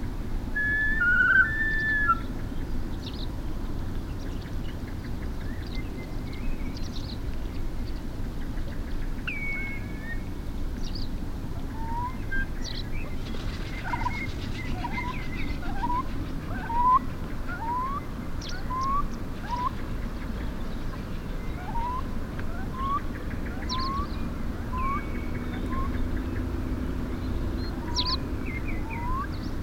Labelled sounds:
Eurasian Curlew (Numenius arquata)